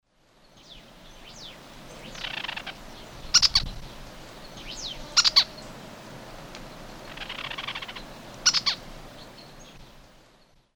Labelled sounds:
Grey-and-white Tyrannulet (Pseudelaenia leucospodia)
- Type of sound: call, song
- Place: Manabí: Isla de La Plata, Ecuador
- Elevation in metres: 150